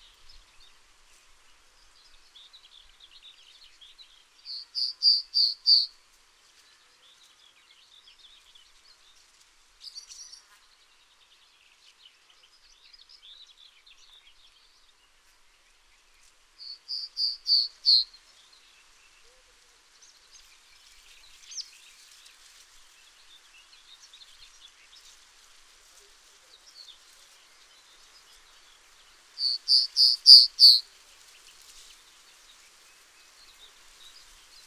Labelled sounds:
Yellowhammer (Emberiza citrinella)